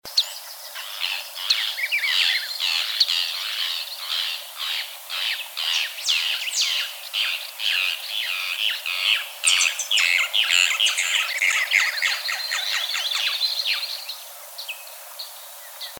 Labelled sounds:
Brown Cacholote (Pseudoseisura lophotes)
- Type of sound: song
- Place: Agua Blanca, Santa Cruz, Bolivia
- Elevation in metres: 500
- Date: 2001-09-25 10:00
- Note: Natural duet from pair perched about 6m up in a tall 'quebracho' tree in chaco woodland. Overcast and remarkably cool weather